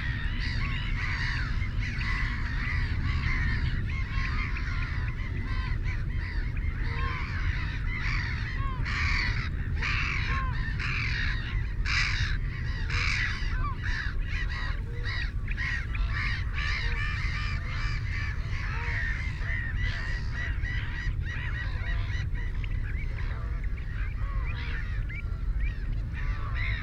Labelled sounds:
Black-headed Gull (Chroicocephalus ridibundus)
- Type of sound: call